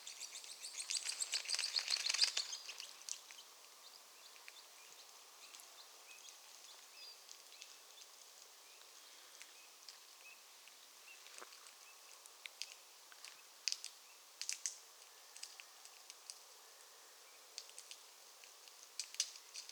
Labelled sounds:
Red Crossbill (Loxia curvirostra)